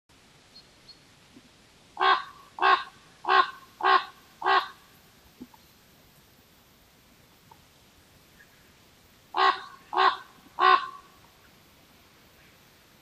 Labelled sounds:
Northern Raven (Corvus corax)
- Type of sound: call
- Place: Oder-Spree (near Storkow (Mark)), Brandenburg, Germany
- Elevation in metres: 40
- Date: 2017-09-09 06:44